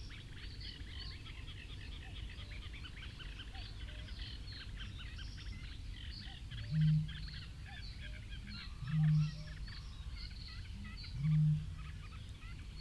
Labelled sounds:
Eurasian Bittern (Botaurus stellaris)
- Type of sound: song